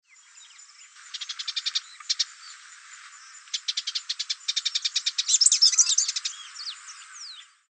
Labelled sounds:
Beautiful Sunbird (Cinnyris pulchellus)
- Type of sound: call, song
- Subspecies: melanogastrus
- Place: Ruma National Park, Kenya
- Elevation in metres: 1200
- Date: 2014-11-06 17:00